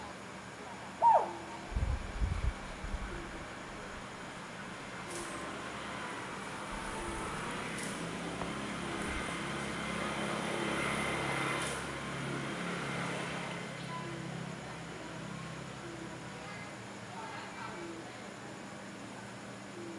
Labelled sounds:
Collared Scops Owl (Otus lettia)
- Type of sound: song
- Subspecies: glabripes
- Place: Junshi Park (near Jiji), Nantou County, Taiwan Province, Taiwan
- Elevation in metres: 240
- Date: 2019-04-29 18:47
- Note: Edited: High pass 245Hz, 20db/decade; Amplify 25db